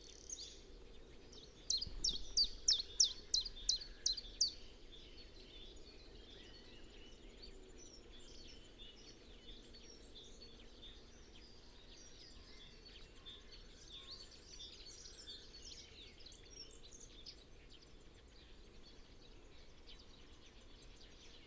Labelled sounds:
Common Chiffchaff (Phylloscopus collybita)
- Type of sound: song
- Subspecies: collybita
- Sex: male
- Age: adult
- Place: Ryedale District (near West Lutton), North Yorkshire, England, United Kingdom
- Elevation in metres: 100
- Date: 2022-04-17 06:39
- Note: Chiffchaff song ... not edited ...background noise